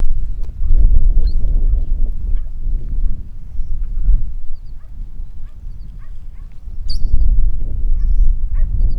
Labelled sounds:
Three-banded Plover (Charadrius tricollaris)
- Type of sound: call
- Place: Ivovona, Diana, Antsiranana Province, Madagascar
- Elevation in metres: 30
- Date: 2020-05-22 09:35